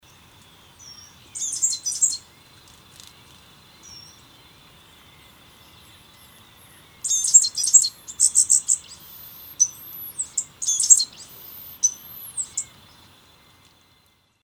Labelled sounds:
Sooty Grassquit (Asemospiza fuliginosa)
- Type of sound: song
- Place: Boa Nova, BA - wet forest, Brazil
- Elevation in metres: 825
- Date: 2002-07-23 06:07
- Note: Low bushes and gleichenia fern in cleared area just outside wet forest. Male